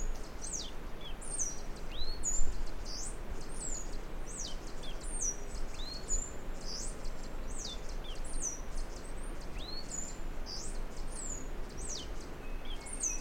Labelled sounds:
Grey-browed Brushfinch (Arremon assimilis)
- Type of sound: song